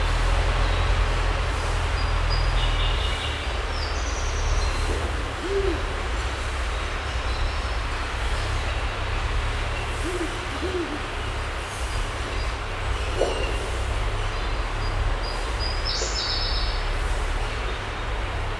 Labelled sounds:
Ural Owl (Strix uralensis)